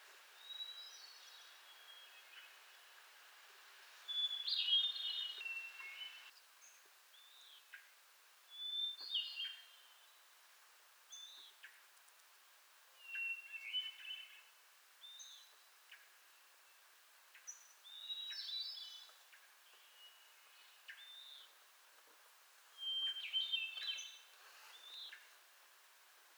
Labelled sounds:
Hermit Thrush (Catharus guttatus)